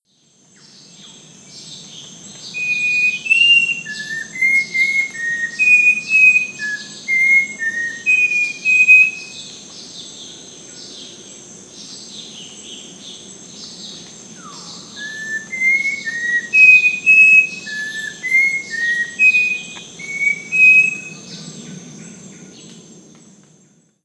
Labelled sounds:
Rufous-crowned Babbler (Malacopteron magnum)
- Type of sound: song
- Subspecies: magnum
- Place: Johor, Panti Forest Reserve, Malaysia
- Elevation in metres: 30
- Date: 2017-05-21 08:00